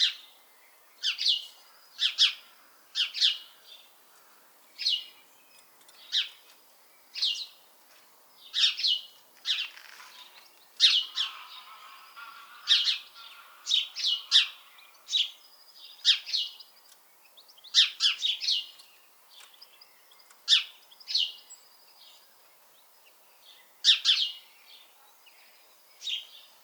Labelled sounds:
House Sparrow (Passer domesticus)
- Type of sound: song